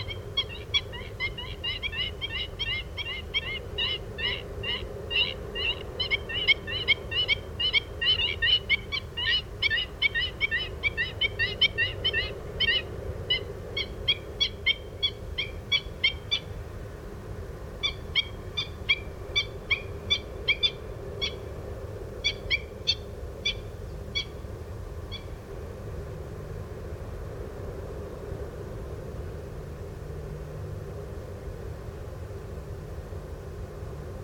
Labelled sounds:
Black-winged Stilt (Himantopus himantopus)
- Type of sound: nocturnal flight call